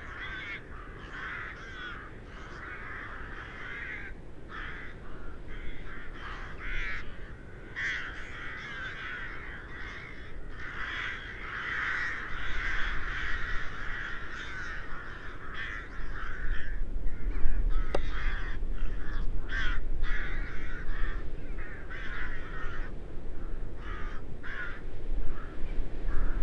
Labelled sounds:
Rook (Corvus frugilegus)